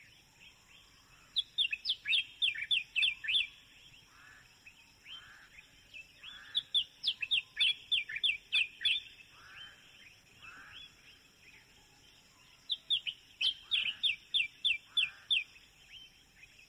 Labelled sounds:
Splendid Sunbird (Cinnyris coccinigastrus)
- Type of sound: song
- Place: Lower Hill, University of Ghana, Legon, Ghana
- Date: 1974-10-27